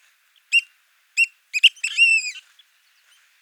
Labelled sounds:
American Oystercatcher (Haematopus palliatus)
- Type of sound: call, flight call
- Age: adult
- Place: Ahome, Sinaloa, Mexico
- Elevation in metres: 20
- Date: 2020-06-01 08:00